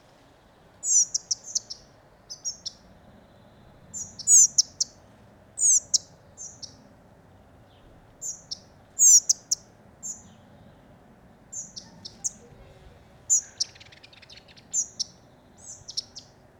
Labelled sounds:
Spotted Flycatcher (Muscicapa striata)